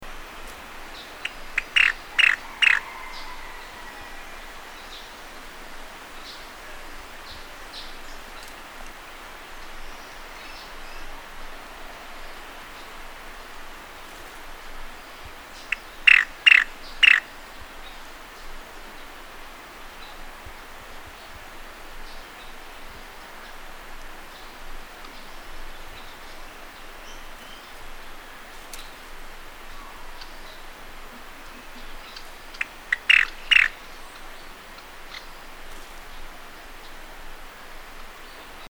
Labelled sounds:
Ochre-faced Tody-Flycatcher (Poecilotriccus plumbeiceps)
- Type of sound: canto
- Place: Trilha do Portal do Céu, Patrimonio da Penha-ES, Espírito Santo, Brazil
- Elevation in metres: 850
- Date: 2016-09-22 09:40